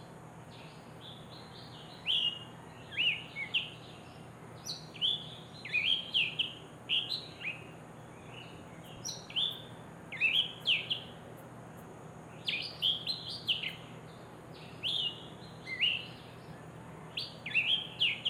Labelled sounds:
Micronesian Myzomela (Myzomela rubratra)
- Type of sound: dawn song